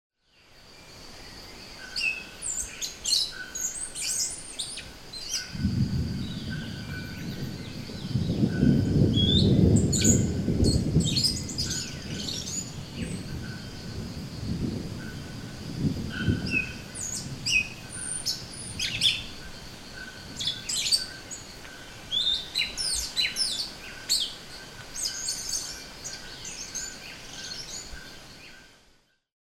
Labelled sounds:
Yellow-legged Thrush (Turdus flavipes)
- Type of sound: song
- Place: Ubatuba, São Paulo, Brazil
- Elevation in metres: 10
- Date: 2012-08-21 14:00